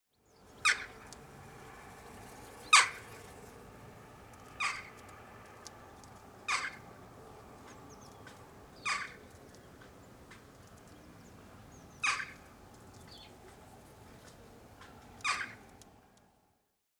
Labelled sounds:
Western Jackdaw (Coloeus monedula)
- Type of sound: call
- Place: Cordes-sur-Ciel, Tarn, Occitanie, France
- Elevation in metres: 280
- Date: 2023-01-30 17:05
- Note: High-pass filtered. r4r + stereo clippy em272